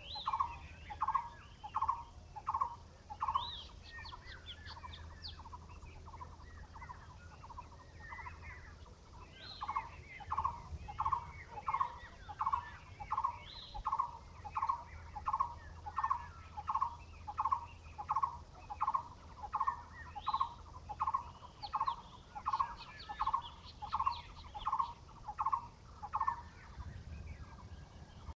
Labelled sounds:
Blue-throated Barbet (Psilopogon asiaticus)